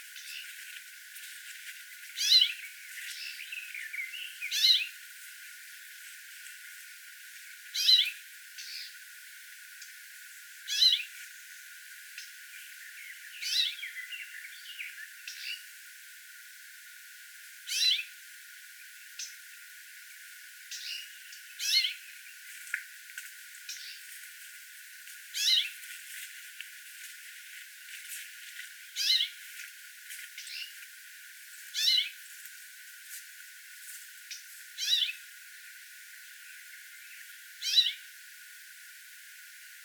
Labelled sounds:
Common Rosefinch (Carpodacus erythrinus)
- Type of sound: alarm call